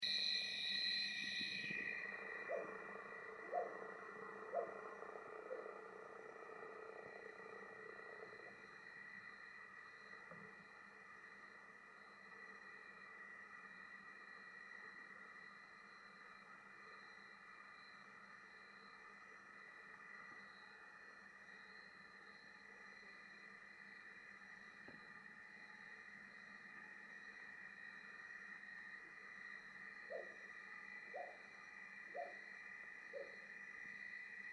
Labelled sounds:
Mottled Owl (Strix virgata)
- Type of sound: song
- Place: Santa Ana, Santa Ana, Santa Ana, El Salvador
- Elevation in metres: 750
- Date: 2014-07-29 02:00